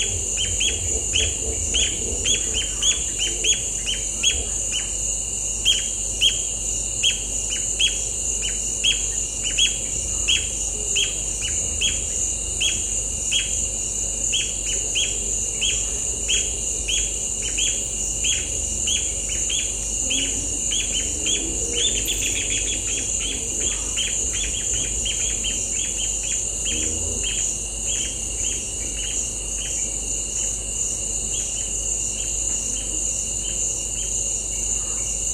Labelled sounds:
White-crowned Lapwing (Vanellus albiceps)
- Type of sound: call